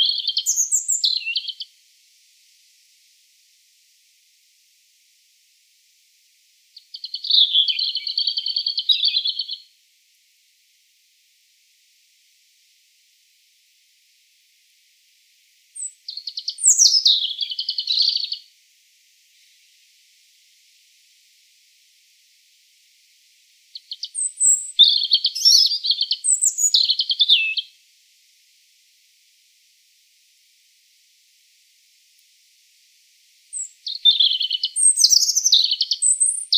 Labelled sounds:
European Robin (Erithacus rubecula)
- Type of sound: song